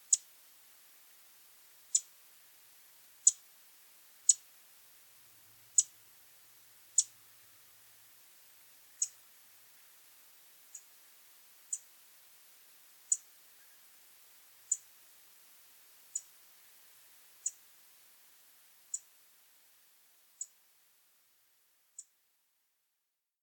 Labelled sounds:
Palm Warbler (Setophaga palmarum)
- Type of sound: call